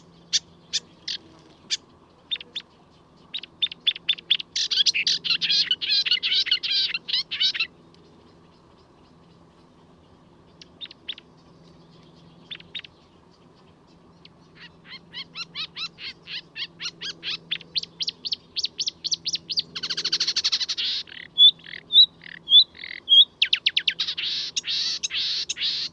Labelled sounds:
Marsh Warbler (Acrocephalus palustris)
- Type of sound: song